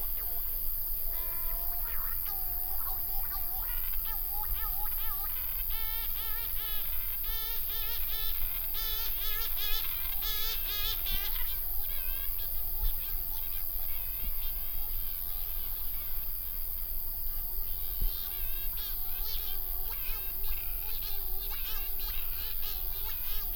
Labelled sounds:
Cory's Shearwater (Calonectris borealis)
- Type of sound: flight call